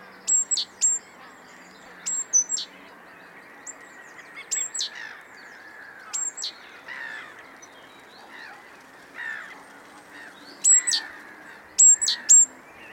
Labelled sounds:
Great Tit (Parus major)
- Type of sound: call